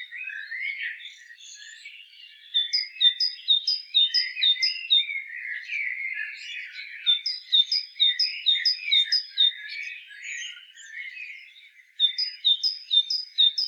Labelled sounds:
Great Tit (Parus major)
- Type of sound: song